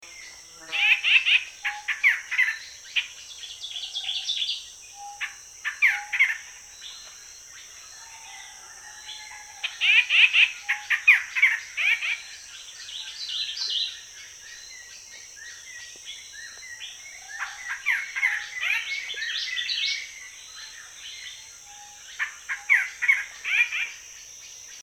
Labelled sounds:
Grey-olive Greenbul (Phyllastrephus cerviniventris)
- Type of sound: song
- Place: Ntanda Cottage, Chingola, Copperbelt Province, Zambia
- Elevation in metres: 1300
- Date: 2024-01-06